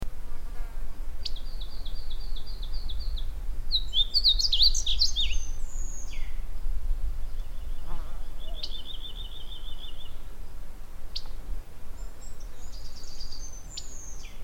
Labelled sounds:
Painted Bunting (Passerina ciris)
- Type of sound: call, song
- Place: Cottonwood Canyon, Las Animas County, Colorado, United States
- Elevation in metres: 1500
- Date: 2013-05-27 11:35